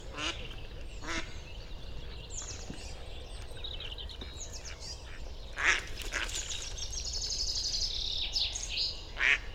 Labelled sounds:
Mallard (Anas platyrhynchos)
- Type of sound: flight call
- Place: Petit-Mars, Loire-Atlantique, Pays de la Loire, France
- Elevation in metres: 10
- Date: 2022-04-30 07:50